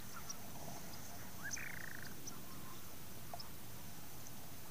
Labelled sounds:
Common Shelduck (Tadorna tadorna)
- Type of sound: nocturnal flight call
- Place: Coddstown, Wexford, County Wexford, Ireland
- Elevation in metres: 0
- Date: 2022-04-19 02:00